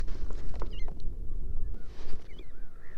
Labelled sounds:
American Golden Plover (Pluvialis dominica)
- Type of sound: Me walking., flight call
- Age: adult
- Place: Tacumshin Lake (East End), County Wexford, Ireland
- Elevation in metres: 0
- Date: 2022-08-05 20:00
- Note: Subject observed